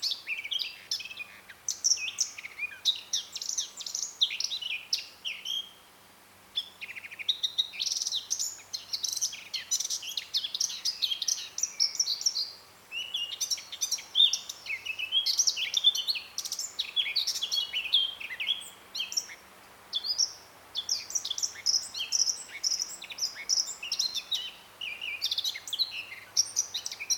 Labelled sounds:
Eurasian Blackcap (Sylvia atricapilla)